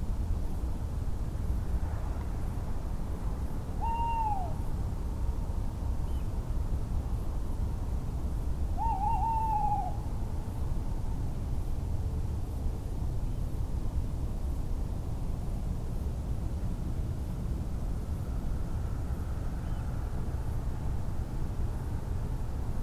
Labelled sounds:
Eurasian Oystercatcher (Haematopus ostralegus)
- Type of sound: nocturnal flight call